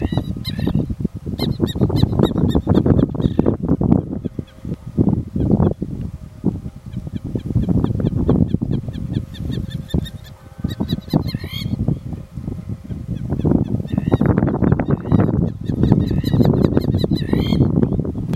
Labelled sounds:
Black-winged Lapwing (Vanellus melanopterus)
- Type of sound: call
- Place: Amahlathi Local Municipality (near Stutterheim), Amatole, Eastern Cape, South Africa
- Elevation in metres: 800
- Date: 2015-06-01 16:30